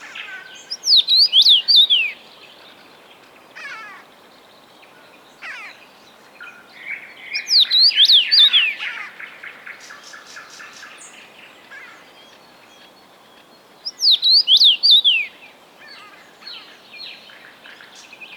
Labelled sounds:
Common Rosefinch (Carpodacus erythrinus)
- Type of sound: song